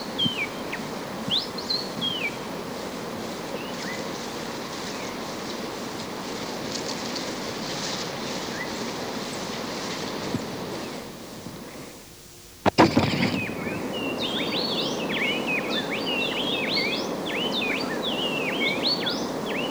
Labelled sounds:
Inca Wren (Pheugopedius eisenmanni)